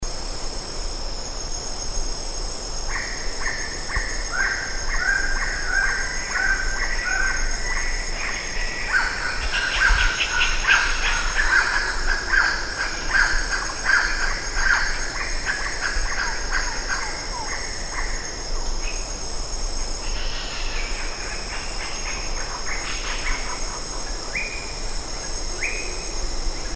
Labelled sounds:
Rufous-bellied Kookaburra (Dacelo gaudichaud)
- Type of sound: song
- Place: near Wailebed, Batanta Island, Papua Barat, Indonesia
- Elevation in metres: 50
- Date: 2008-08-28